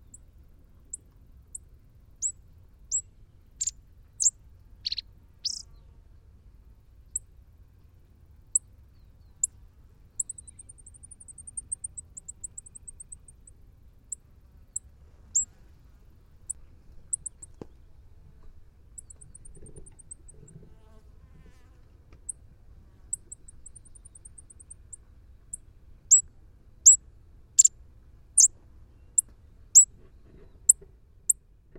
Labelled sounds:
Botteri's Sparrow (Peucaea botterii)